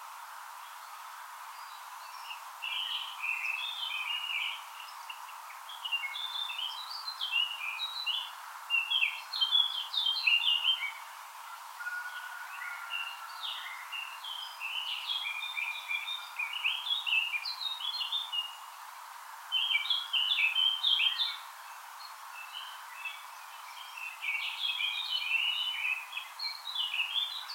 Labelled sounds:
Eurasian Blackcap (Sylvia atricapilla)
- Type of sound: song